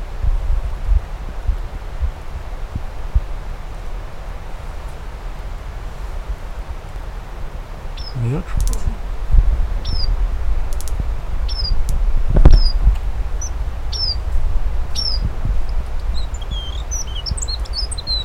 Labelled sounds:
Timberline Wren (Thryorchilus browni)
- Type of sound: song